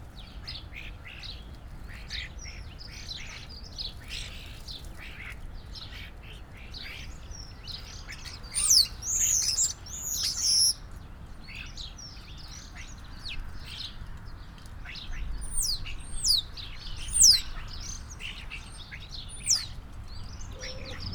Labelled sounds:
Common Starling (Sturnus vulgaris)